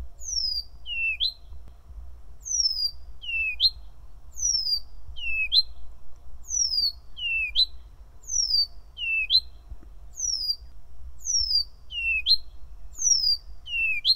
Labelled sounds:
Blyth's Reed Warbler (Acrocephalus dumetorum)